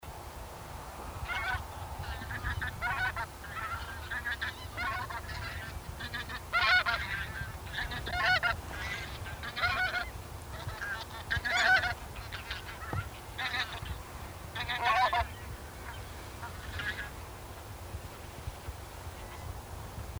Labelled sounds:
Taiga Bean Goose (Anser fabalis)
- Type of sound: Calls of a pair flying in to join a flock on the ground
- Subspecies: fabalis
- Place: Skabersjö, Sweden
- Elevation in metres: 37
- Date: 2010-01-31 14:30